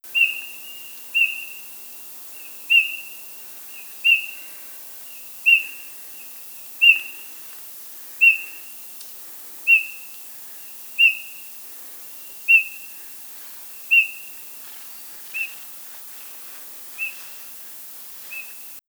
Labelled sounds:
Eurasian Bullfinch (Pyrrhula pyrrhula)
- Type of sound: alarm call
- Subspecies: europaea
- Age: adult
- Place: Flachtenbergmoor, near Gut Kerschlach, Weilheim-Schongau, Oberbayern, Bayern, Germany
- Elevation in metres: 700
- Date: 2020-11-10 16:07
- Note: while a Pygmy Owl is approaching, a Bullfinch calls as harshly as I have never heard it before - most probably alarm calls